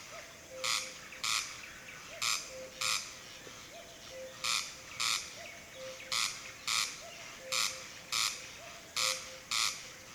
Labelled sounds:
Corn Crake (Crex crex)
- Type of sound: song